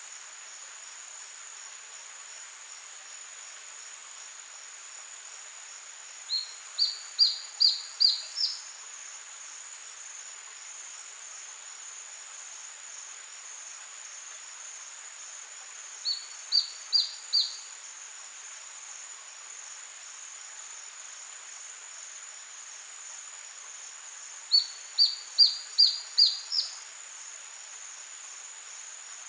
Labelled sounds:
Magdalena Antbird (Sipia palliata)
- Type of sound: song